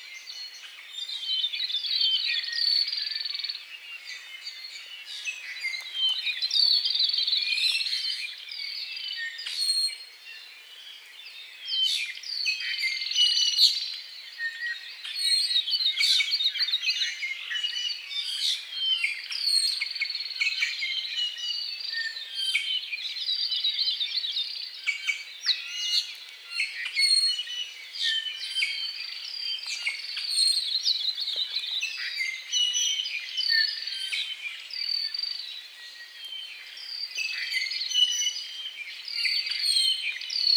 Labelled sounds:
Hawaii Akepa (Loxops coccineus)